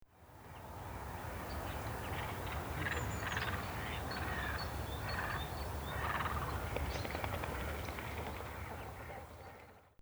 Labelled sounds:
Great Egret (Ardea alba)
- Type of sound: flight call
- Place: Naturpark Stromberg-Heuchelberg, Baden-Württemberg, Germany
- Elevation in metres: 240
- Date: 2015-12-26